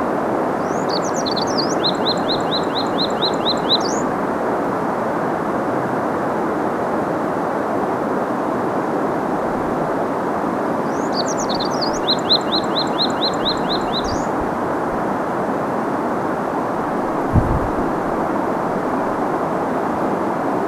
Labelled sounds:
Olive-backed Pipit (Anthus hodgsoni)
- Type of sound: song